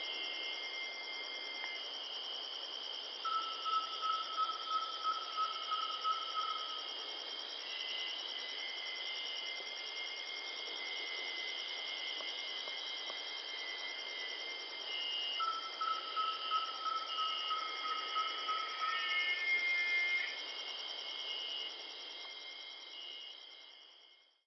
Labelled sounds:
Colima Pygmy Owl (Glaucidium palmarum)
- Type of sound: song